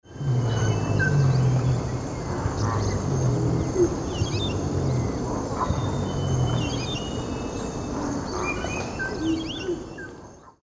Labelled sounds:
Northern Cassowary (Casuarius unappendiculatus)
- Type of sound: call
- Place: Wario-Wogamush Plains, East Sepik Province, Papua New Guinea
- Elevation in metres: 45
- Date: 2011-03-01 07:05
- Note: That roaring lion call in back, best heard through headphones. Mixed swamp forest and sago swamp forest